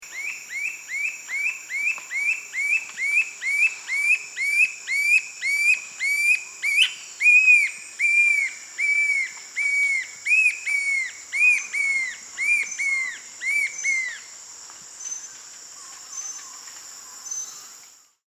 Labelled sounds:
Black-breasted Puffbird (Notharchus pectoralis)
- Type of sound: song
- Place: Pipeline road, Panama
- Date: 2015-02-25 8:00